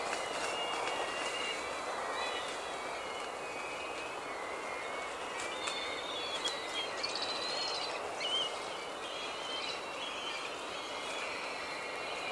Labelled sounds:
Black Kite (Milvus migrans)
- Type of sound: alarm call